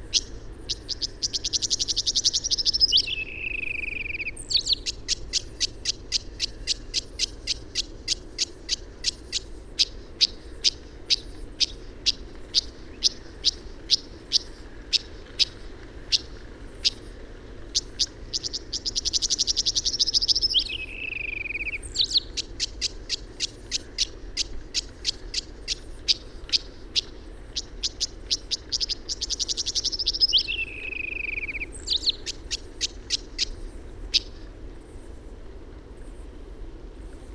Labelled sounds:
Tawny Grassbird (Cincloramphus timoriensis)
- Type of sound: song